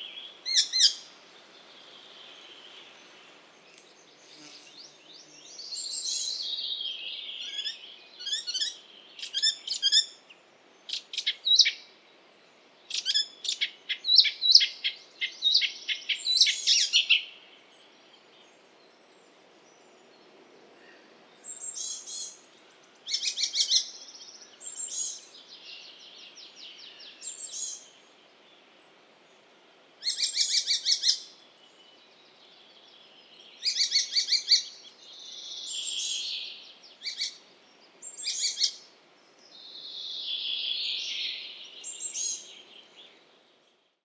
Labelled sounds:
Icterine Warbler (Hippolais icterina)
- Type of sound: song